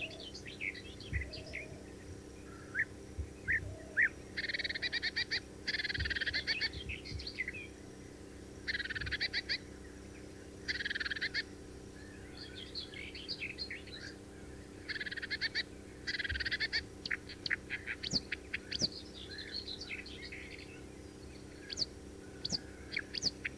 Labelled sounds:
Marsh Warbler (Acrocephalus palustris)
- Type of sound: song